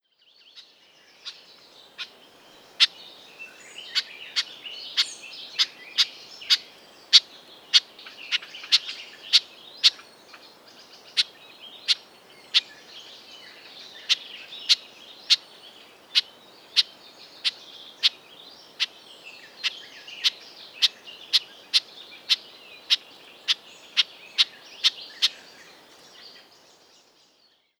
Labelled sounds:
Garden Warbler (Sylvia borin)
- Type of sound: alarm call
- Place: Palupõhja, Puhja Parish, Tartu maakond, Estonia
- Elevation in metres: 40
- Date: 2021-06-16 08:00